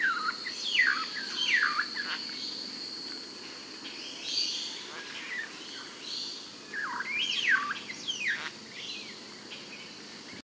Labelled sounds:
Satin Bowerbird (Ptilonorhynchus violaceus)
- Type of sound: display